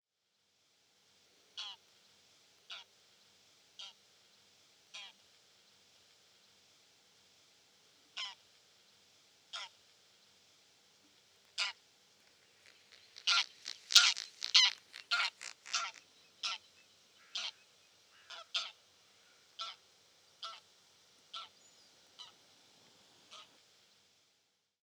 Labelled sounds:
Greylag Goose (Anser anser)
- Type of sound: flight call
- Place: Vadstena Municipality, Östergötland County, Sweden
- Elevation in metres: 90
- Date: 2023-08-02 16:45